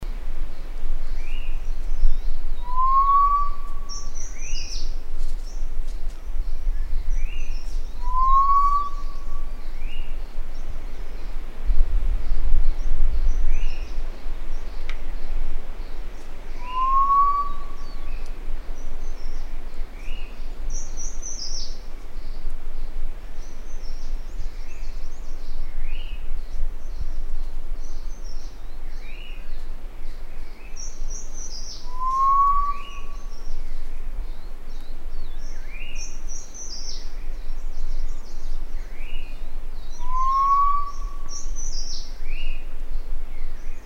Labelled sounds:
Hill Partridge (Arborophila torqueola)
- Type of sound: call
- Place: Eaglenest Wildlife Sanctuary, Arunachal Pradesh, India
- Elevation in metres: 2800
- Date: 2011-04-22 14:00
- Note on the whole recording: natural calls